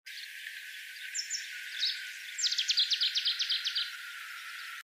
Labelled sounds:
Cetti's Warbler (Cettia cetti)
- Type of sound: song
- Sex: male
- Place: corredor del guadaíra, sevilla, andalucía, Spain
- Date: 2015-03-07
- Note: River with many trees and principally tamarix. Un arroyo con algunos árboles variados, hábitat bastante degradado en los alrededores pero con un buen tarajal